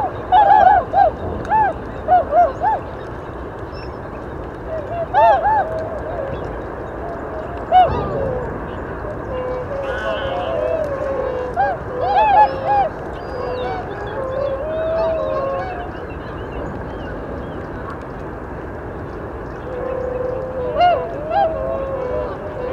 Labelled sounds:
Tundra Swan (Cygnus columbianus)
- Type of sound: call